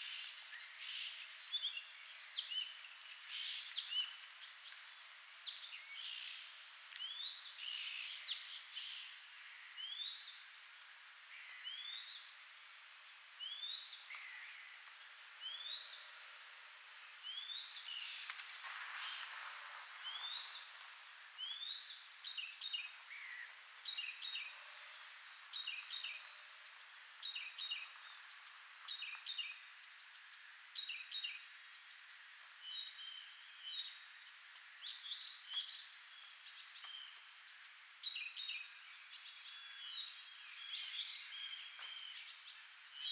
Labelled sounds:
Blyth's Reed Warbler (Acrocephalus dumetorum)
- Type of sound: song